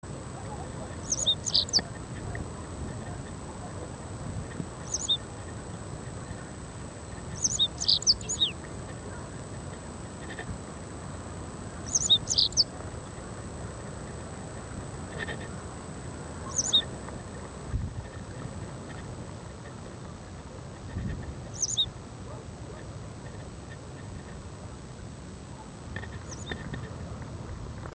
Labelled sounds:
Hellmayr's Pipit (Anthus hellmayri)
- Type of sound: song, short song
- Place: Brazil Dunas, área de proteção ambiental, Las Acácias - Pelotas, Rio Grande do Sul, Brazil
- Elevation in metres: 0
- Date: 2008-07-13 09:22